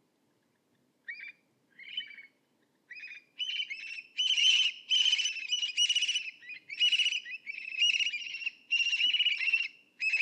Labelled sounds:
Eurasian Stone-curlew (Burhinus oedicnemus)